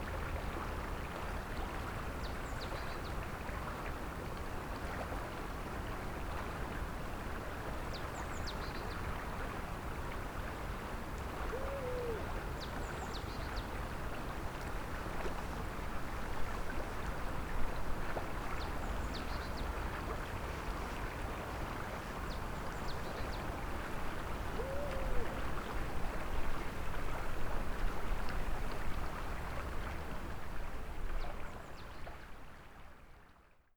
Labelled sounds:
Eurasian Eagle-Owl (Bubo bubo)
- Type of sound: song